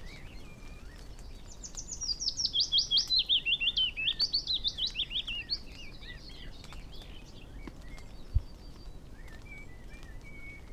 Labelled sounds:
Willow Warbler (Phylloscopus trochilus)
- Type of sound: song